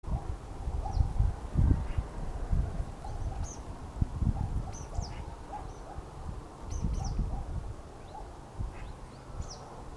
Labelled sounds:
Western Yellow Wagtail (Motacilla flava)
- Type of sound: call
- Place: Nizhnii Baskunchak, Akhtubinsky District, Astrakhanskaya oblast', Russian Federation
- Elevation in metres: -20
- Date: 2021-09-26 08:00